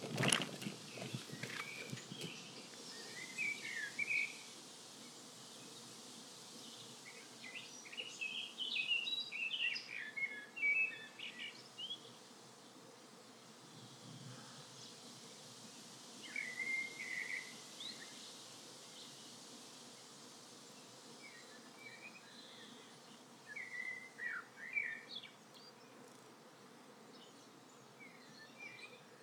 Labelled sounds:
Common Blackbird (Turdus merula)
- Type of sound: song